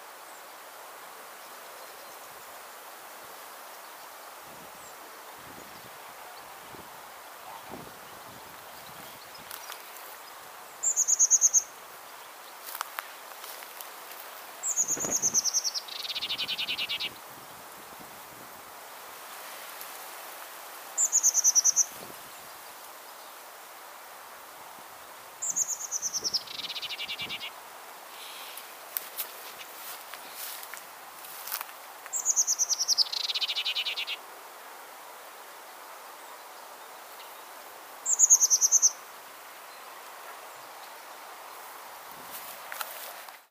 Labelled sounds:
Sombre Tit (Poecile lugubris)